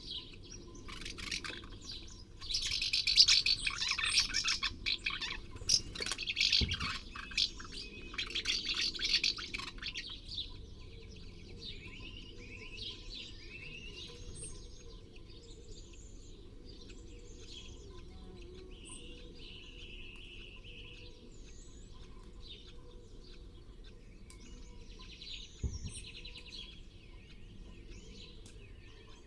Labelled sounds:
Common House Martin (Delichon urbicum)
- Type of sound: begging call, call, flight call
- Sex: female, male
- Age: juvenile
- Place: Ryedale District (near Helperthorpe), North Yorkshire, England, United Kingdom
- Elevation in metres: 80
- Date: 2007-07-29 19:53